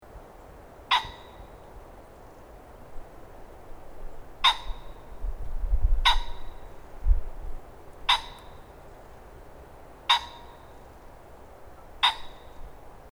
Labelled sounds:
Common Pheasant (Phasianus colchicus)
- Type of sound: call
- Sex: male
- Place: Rutland, England, United Kingdom
- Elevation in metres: 110
- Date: 2022-12-07 10:30
- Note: Calls from an albino male (one of two present) in undergrowth by track